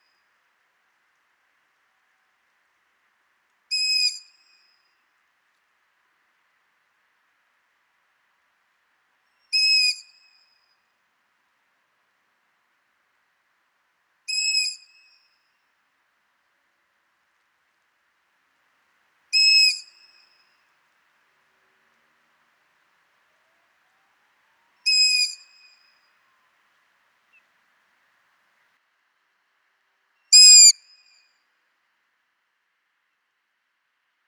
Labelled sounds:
Long-eared Owl (Asio otus)
- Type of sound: begging call